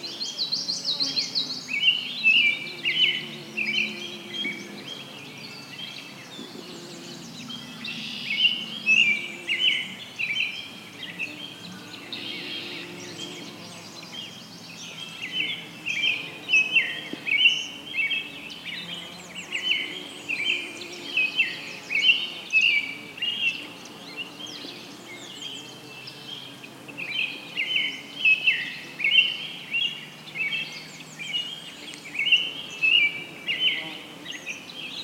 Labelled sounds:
American Robin (Turdus migratorius)
- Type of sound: song